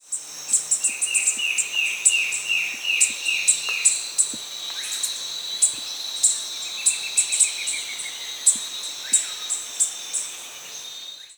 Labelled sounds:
Purple Honeycreeper (Cyanerpes caeruleus)
- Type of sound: call
- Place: Roura, Montagne des Chevaux, French Guiana
- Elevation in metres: 110
- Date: 2019-12-15 10:30